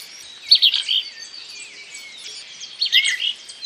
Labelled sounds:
Small-billed Elaenia (Elaenia parvirostris)
- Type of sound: song
- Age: adult
- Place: Bagé, State of Rio Grande do Sul, Brazil
- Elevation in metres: 240
- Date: 2021-11-06 5:22